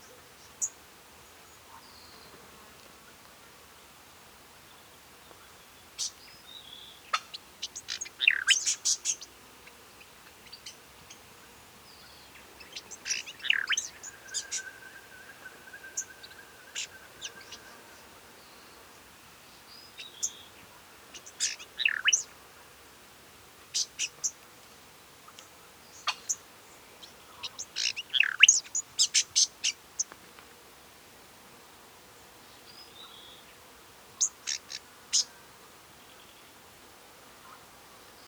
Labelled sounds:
Tasmanian Thornbill (Acanthiza ewingii)
- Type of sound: song
- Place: Bakers Beach, Tasmania, Australia
- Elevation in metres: 10
- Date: 2020-06-24 10:00